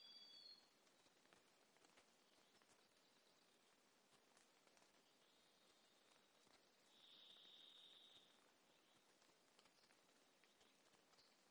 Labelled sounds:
Varied Thrush (Ixoreus naevius)
- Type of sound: song